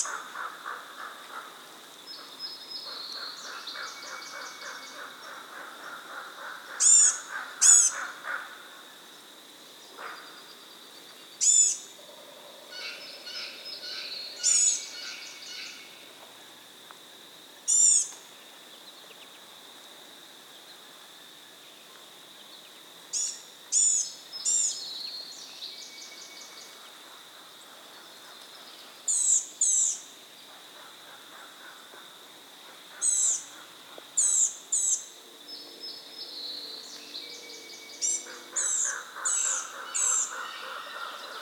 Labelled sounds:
Blue-grey Gnatcatcher (Polioptila caerulea)
- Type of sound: call